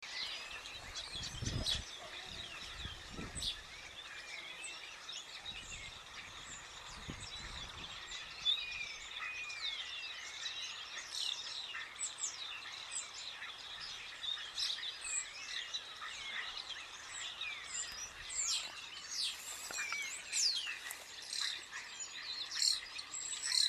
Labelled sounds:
Spotless Starling (Sturnus unicolor)
- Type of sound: call, song
- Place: Peredo da Bemposta, Mogadouro, Bragança, Portugal
- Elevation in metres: 700
- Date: 2018-10-06 11:36